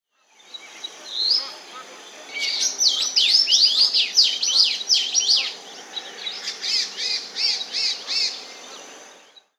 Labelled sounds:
Rufous-banded Honeyeater (Conopophila albogularis)
- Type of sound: call, song
- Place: Kakadu National Park (near Kakadu), Northern Territory, Australia
- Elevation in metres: 10
- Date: 2012-08-15 07:00